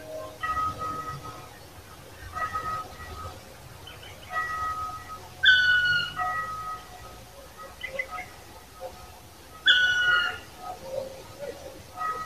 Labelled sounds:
Black Woodpecker (Dryocopus martius)